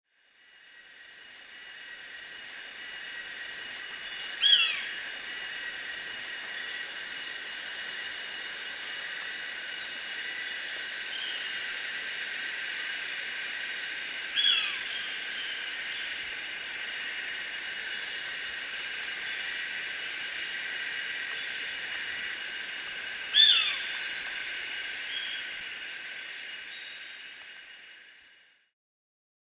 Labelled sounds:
Crimson-winged Woodpecker (Picus puniceus)
- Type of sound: call
- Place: Danum Valley, Sabah, Borneo, Malaysia
- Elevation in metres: 240